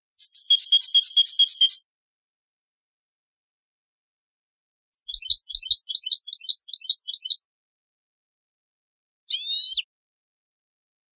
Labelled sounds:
European Goldfinch (Carduelis carduelis)
- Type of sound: song